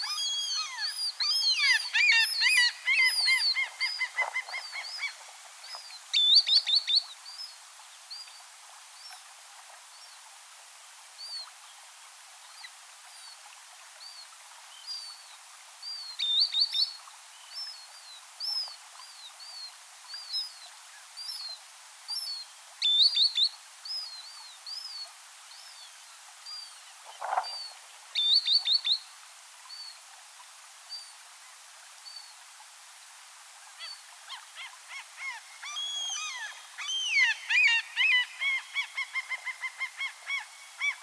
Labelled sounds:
Green Sandpiper (Tringa ochropus)
- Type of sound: call